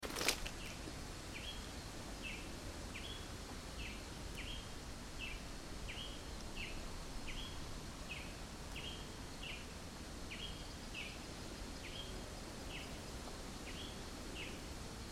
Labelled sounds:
Ruby-crowned Tanager (Tachyphonus coronatus)
- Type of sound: song
- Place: São Sebastião da Grama, São Paulo, Brazil
- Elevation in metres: 1200
- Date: 2014-01-26 10:00